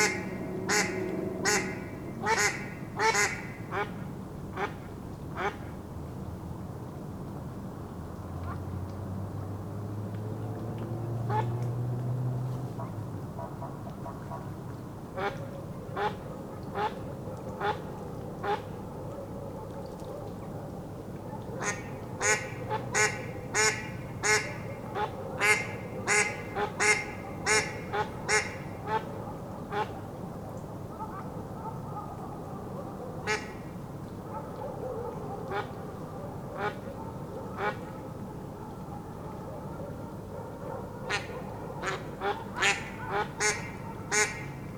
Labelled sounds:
Mallard (Anas platyrhynchos)
- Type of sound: call